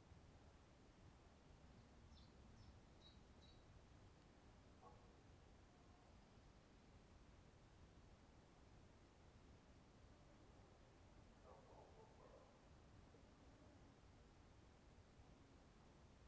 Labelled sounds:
Common Chiffchaff (Phylloscopus collybita)